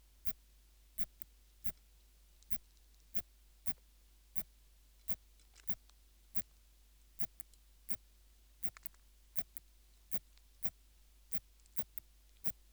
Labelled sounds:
Sickle-bearing Bush-cricket (Phaneroptera falcata)